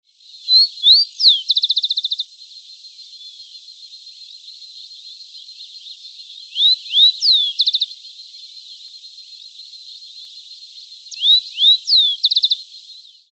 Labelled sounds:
Rufous-collared Sparrow (Zonotrichia capensis)
- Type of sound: song
- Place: Otamendi, Campana, Buenos Aires, Argentina
- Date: 2001-11-20